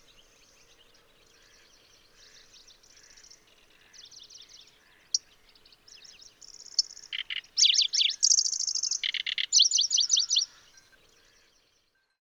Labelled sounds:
Pallas's Grasshopper Warbler (Helopsaltes certhiola)
- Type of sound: song